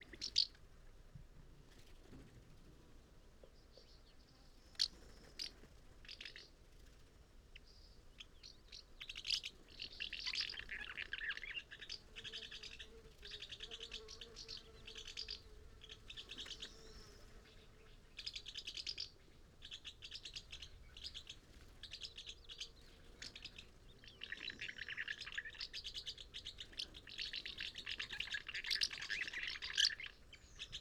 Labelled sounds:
Common House Martin (Delichon urbicum)
- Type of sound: call, flight call, song
- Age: adult
- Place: Vega de Talavera de la Reina (near La Pueblanueva), Toledo, Castile-La Mancha, Spain
- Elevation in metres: 480
- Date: 2022-04-30 18:00
- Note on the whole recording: Breeding colony located in an agricultural building in the middle of the field. Songs of house martins flying towards and entering the nest